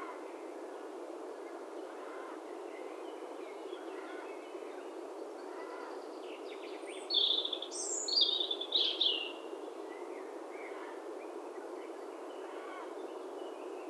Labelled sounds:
European Robin (Erithacus rubecula)
- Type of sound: song